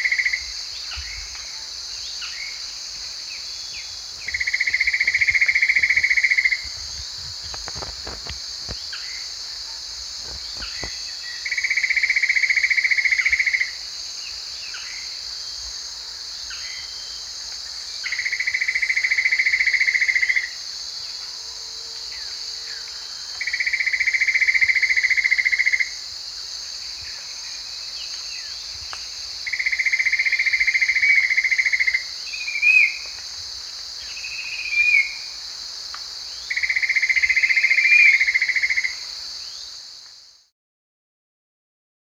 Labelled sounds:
Trilling Gnatwren (Ramphocaenus melanurus)
- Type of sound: song